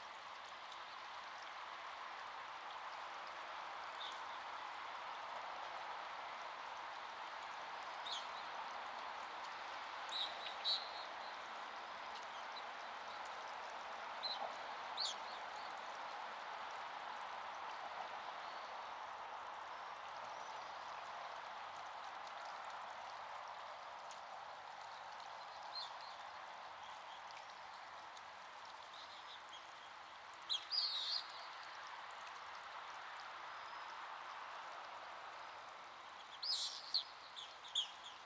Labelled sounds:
Pallid Swift (Apus pallidus)